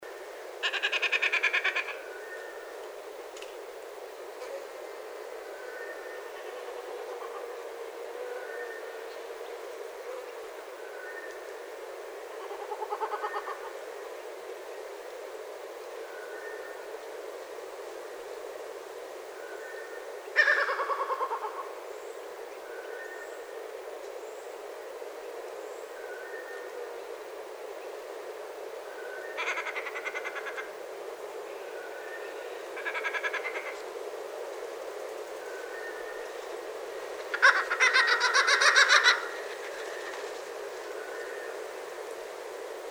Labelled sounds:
Laughing Falcon (Herpetotheres cachinnans)
- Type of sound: call
- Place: Bagaces, Guanacaste, Costa Rica
- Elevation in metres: 20
- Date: 2013-05-25 14:15